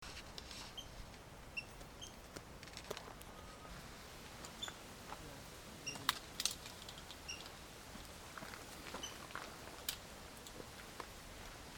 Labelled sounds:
Water Rail (Rallus aquaticus)
- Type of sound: call
- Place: Wallnau Waterfowl Reserve - Fehmarn, Schleswig-Holstein, Germany
- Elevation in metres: 1
- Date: 2016-09-18 13:00
- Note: Vocalization came from phragmites reeds at the edge of a small pond along the nature trail. Original recording with some interference spliced out